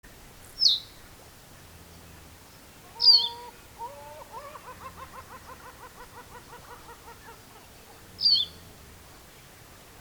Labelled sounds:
Common Reed Bunting (Emberiza schoeniclus)
- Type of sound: call, song, call-song
- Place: Vorotynsky District, Nizhny Novgorod Oblast, Russian Federation
- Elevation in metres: 60
- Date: 2018-05-12 08:00